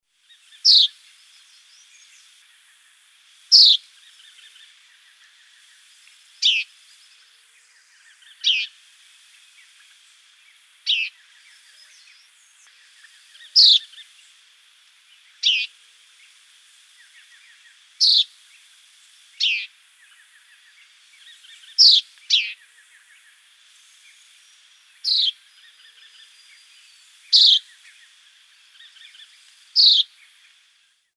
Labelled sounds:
Southern Yellowthroat (Geothlypis velata)
- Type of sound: call
- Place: Reserva Biologica Itaipu, Alto Parana, Paraguay
- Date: 2000-05-14